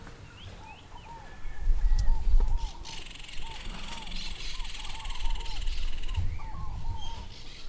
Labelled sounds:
Red-crowned Woodpecker (Melanerpes rubricapillus)
- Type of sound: song
- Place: Aparta Hotel el Oasis, Taganga, Santa Marta, Magdalena, Colombia
- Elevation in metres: 70
- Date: 2017-01-02 06:00
- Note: One male flying over the cactus in arid scrub. Recording distance was 5 meters